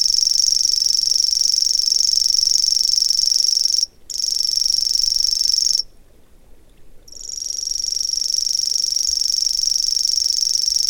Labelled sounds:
Common Grasshopper Warbler (Locustella naevia)
- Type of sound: song